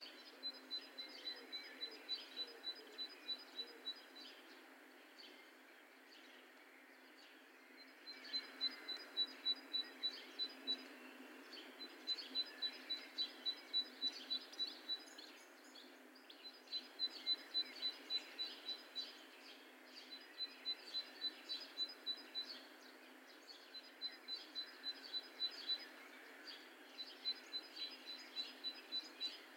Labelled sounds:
Great Tit (Parus major)
- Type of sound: song
- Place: Bobingen / Schwettinger -in Bayern, Germany
- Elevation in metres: 516
- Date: 2021-05-13